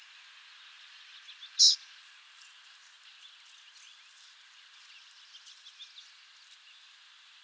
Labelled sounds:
Blue Grosbeak (Passerina caerulea)
- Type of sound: call
- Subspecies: eurhyncha
- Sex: male
- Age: adult
- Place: San Agustín Etla, San Pablo Etla, Oaxaca, Mexico
- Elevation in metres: 1700
- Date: 2022-05-18 08:00